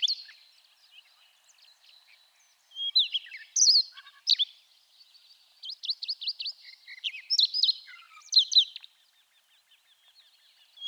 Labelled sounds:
Siberian Rubythroat (Calliope calliope)
- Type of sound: song